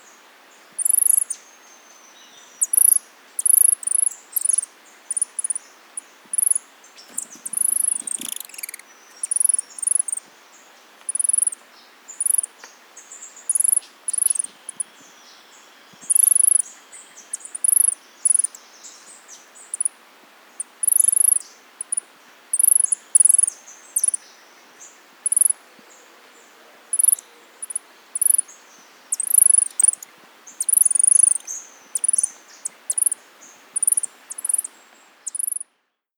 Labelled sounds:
Chestnut-breasted Coronet (Boissonneaua matthewsii)
- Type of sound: call
- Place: Cabanas San Isidro, Cosanga Valley, Ecuador
- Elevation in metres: 2000
- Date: 2017-09-15 11:00